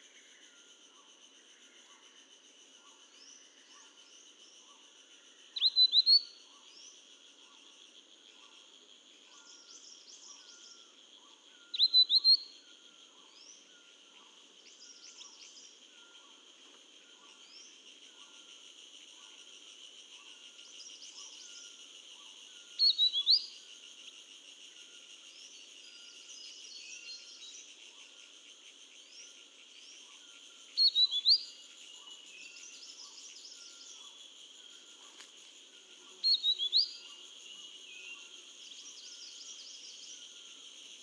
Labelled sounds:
Grey-headed Canary-flycatcher (Culicicapa ceylonensis)
- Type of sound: song